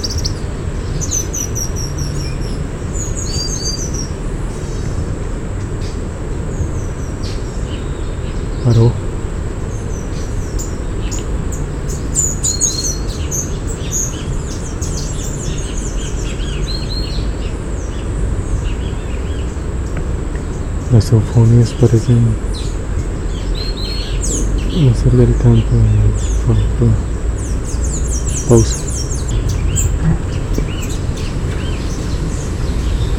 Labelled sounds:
Scaly-breasted Hummingbird (Phaeochroa cuvierii)
- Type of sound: song